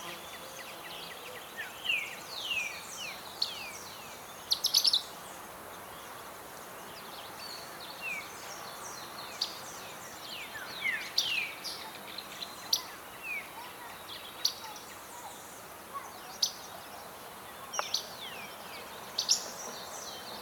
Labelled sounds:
Snowy-throated Kingbird (Tyrannus niveigularis)
- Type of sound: call